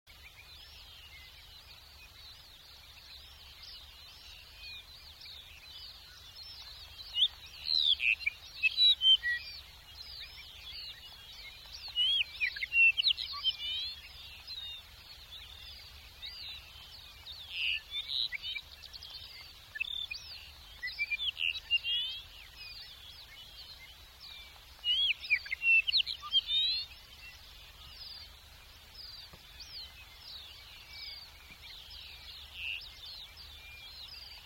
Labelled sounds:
Dupont's Lark (Chersophilus duponti)
- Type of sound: song
- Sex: male
- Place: el planerón, belchite, zaragoza, aragón, Spain
- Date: 2017-04-25
- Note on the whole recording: Grabado en una zona de estepa llana con hierba y matorral ralos donde aún existe una población de la especie con cierta salud. Los machos cantan antes del amanecer y cuando ya ha salido el sol prácticamente se silencian